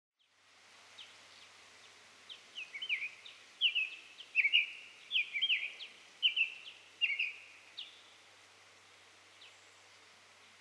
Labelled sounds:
Summer Tanager (Piranga rubra)
- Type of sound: song
- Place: Croatan NF, Millis Road area, Carteret County, North Carolina, United States
- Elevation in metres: 10
- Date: 2015-07-08 06:44